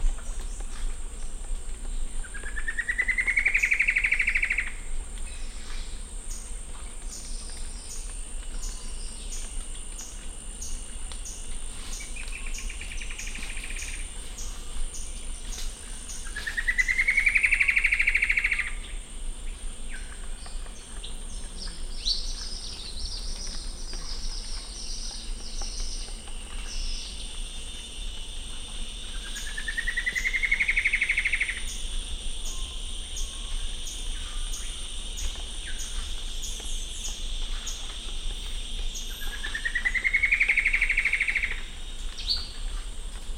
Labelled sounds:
Pygmy Antwren (Myrmotherula brachyura)
- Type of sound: song
- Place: Area Protegida y Reserva Natural Aquicuana, Bolivia
- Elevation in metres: 140
- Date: 2021-08-18 10:36
- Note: We are not 100% sure this song is from the bird we saw. I assume it is Pygmy Antwren. We did not check with playback!